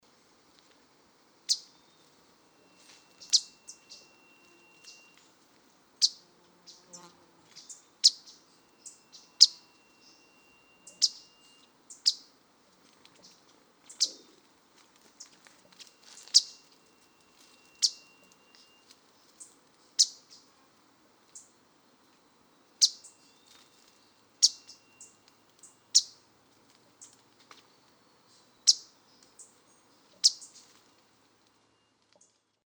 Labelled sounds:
Buff-throated Warbling Finch (Microspingus lateralis)
- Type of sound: call
- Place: Itatiaia National Park. Agulhas Negras road, Brazil
- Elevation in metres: 1740
- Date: 2001-03-16 15:12